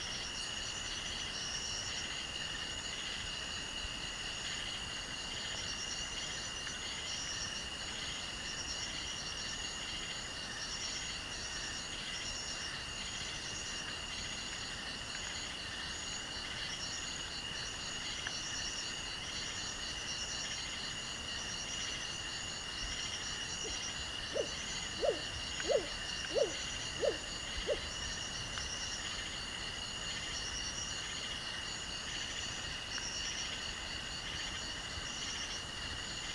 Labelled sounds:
Mottled Owl (Strix virgata)
- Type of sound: song